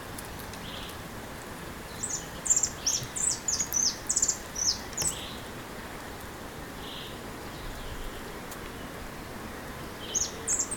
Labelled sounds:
Saffron Finch (Sicalis flaveola)
- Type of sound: song